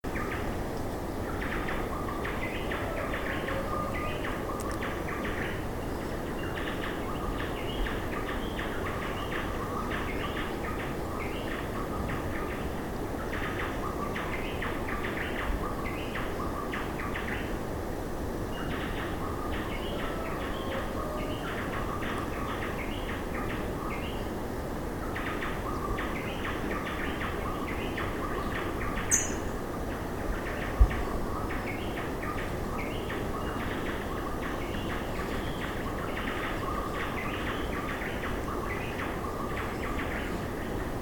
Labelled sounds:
Chowchilla (Orthonyx spaldingii)
- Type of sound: dawn song
- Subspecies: spaldingii
- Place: Old Boonjie Road, Topaz, Tablelands Regional, Queensland, Australia
- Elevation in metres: 800
- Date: 2021-04-28 06:30